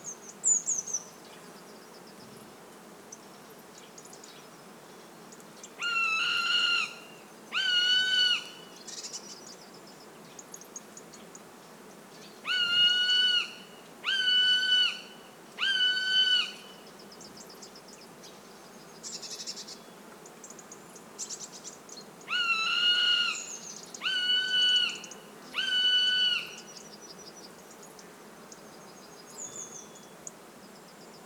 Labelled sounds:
Common Buzzard (Buteo buteo)
- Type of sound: begging call